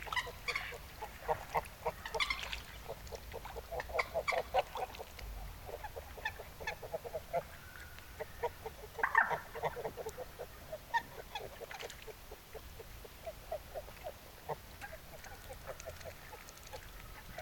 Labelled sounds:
Eurasian Coot (Fulica atra)
- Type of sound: call
- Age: adult
- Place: La Moraña (near Aldeaseca), Ávila, Castilla y León, Spain
- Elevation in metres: 850
- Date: 2021-01-05 18:00
- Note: Birds hidden among the vegetation, in a little lagoon located on the outside of a town. In the background they are heard Anser anser domestic and one Gallinula chloropus